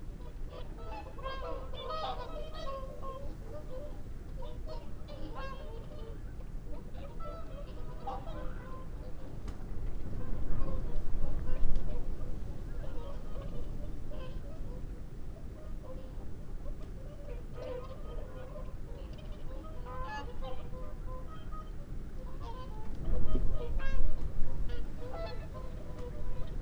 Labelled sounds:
Whooper Swan (Cygnus cygnus)